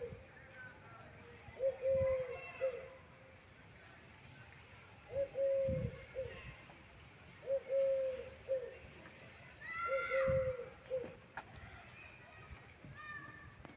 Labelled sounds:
Eurasian Collared Dove (Streptopelia decaocto)
- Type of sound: song